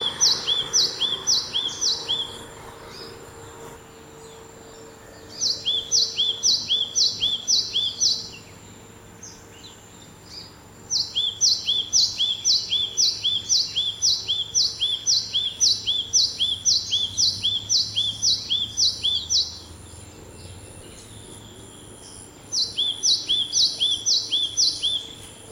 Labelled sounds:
Cinereous Tit (Parus cinereus)
- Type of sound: song
- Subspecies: ambiguus
- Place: Tambon Phiman, Amphoe Mueang Satun, Chang Wat Satun, Thailand
- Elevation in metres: 10
- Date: 2014-05-07 07:30